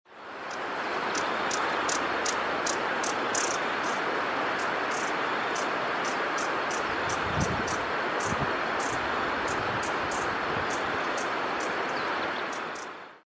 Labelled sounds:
Speckled Hummingbird (Adelomyia melanogenys)
- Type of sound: song
- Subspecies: melanogenys
- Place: Cascada Velo de Novia, Zamora, Zamora Chinchipe, Ecuador
- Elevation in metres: 1500
- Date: 2011-11-15 07:00